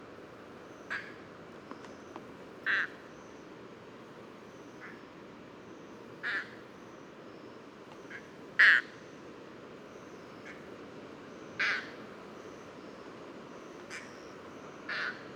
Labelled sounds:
Japanese Night Heron (Gorsachius goisagi)
- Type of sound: call
- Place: Dongyin Nursery, Taiwan
- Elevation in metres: 20
- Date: 2021-04-19 07:30